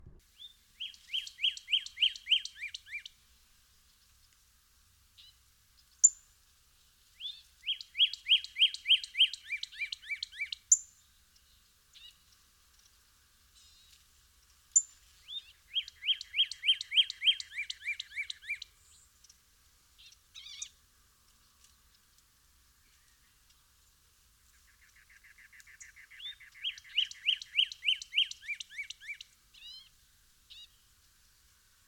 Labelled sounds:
Northern Cardinal (Cardinalis cardinalis)
- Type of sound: song
- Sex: male
- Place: Ahome, Sinaloa, Mexico
- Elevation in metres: 50
- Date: 2020-03-14 07:30
- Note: wildtronics mono amplified , DR05 tascam audacity normalized -10 db. aufilter